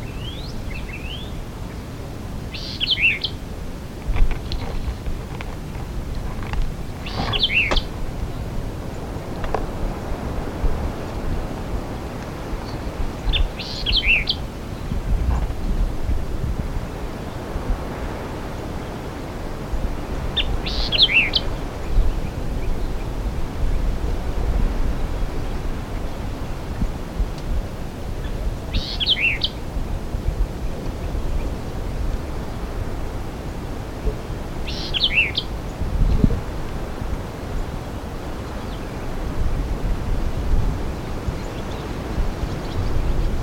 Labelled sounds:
White-eyed Vireo (Vireo griseus)
- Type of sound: song